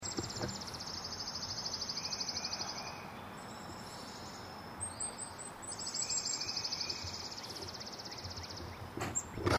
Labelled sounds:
Chipping Sparrow (Spizella passerina)
- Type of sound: song
- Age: adult
- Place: Jamestown, Chautauqua County, New York, United States
- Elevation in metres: 460
- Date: 2021-05-03 06:30
- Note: No Filtering or Normalizing. Background Species: Tufted Titmouse, Northern cardinal